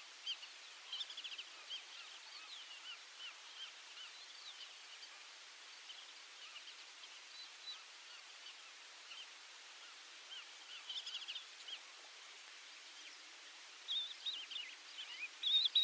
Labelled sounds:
Crested Lark (Galerida cristata)